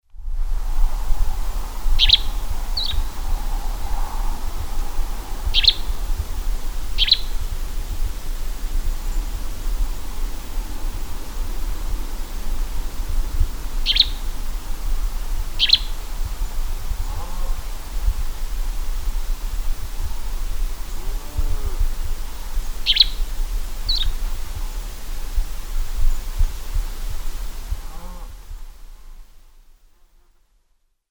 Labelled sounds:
American Grey Flycatcher (Empidonax wrightii)
- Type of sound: song
- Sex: male
- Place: Humboldt-Toiyabe National Forest, Lander County, Nevada, United States
- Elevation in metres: 2200
- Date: 2020-07-14 07:15
- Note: Singing from an exposed perch on the top of a pinyon pine. It was very skittish and would not allow me to get close, always flushing when I tried to close the distance for a better recording. Habitat: pinyon woodland with a few junipers